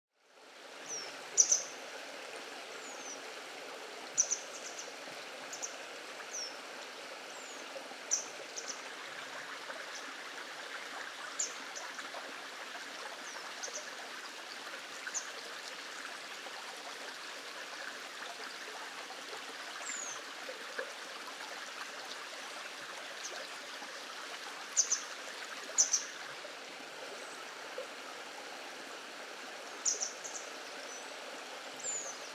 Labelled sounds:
Grey Wagtail (Motacilla cinerea)
- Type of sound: call
- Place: Ireland, Kingscourt, County Cavan
- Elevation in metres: 60
- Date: 2021-06-12 09:00
- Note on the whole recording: *Dún A Rí Forest Park, River Cabra, Kingscourt, Co. Cavan